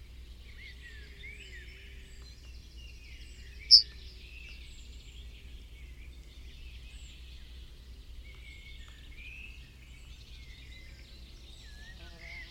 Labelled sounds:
Yellowhammer (Emberiza citrinella)